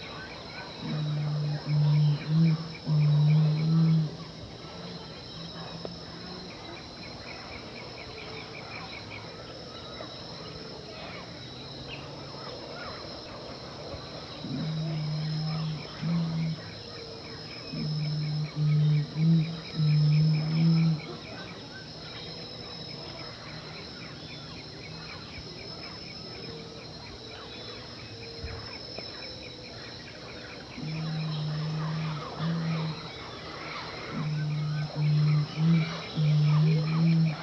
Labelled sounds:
Bare-faced Curassow (Crax fasciolata)
- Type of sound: song